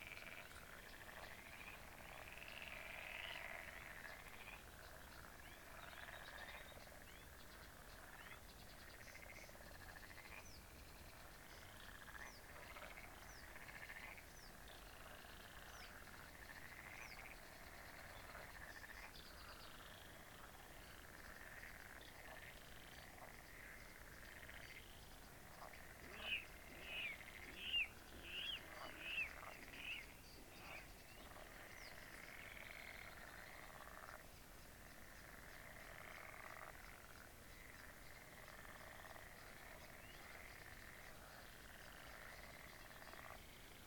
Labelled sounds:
Baillon's Crake (Zapornia pusilla)
- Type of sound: song